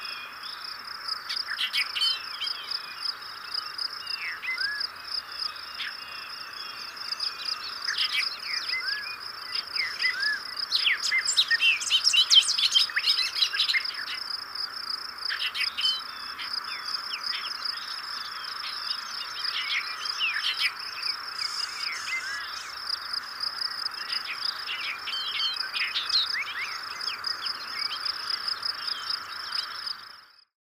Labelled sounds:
Bobolink (Dolichonyx oryzivorus)